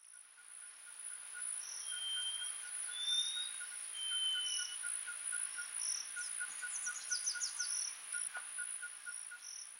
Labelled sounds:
Grey-headed Nigrita (Nigrita canicapillus)
- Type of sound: song
- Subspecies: emiliae
- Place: Libassa Ecolodge, Margibi, Liberia
- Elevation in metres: 10
- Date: 2016-10-02 15:30